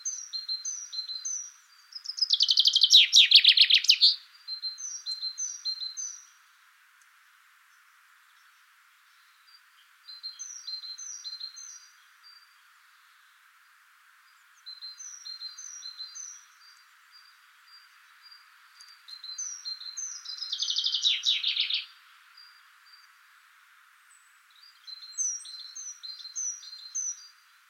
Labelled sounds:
Common Chaffinch (Fringilla coelebs)
- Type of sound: song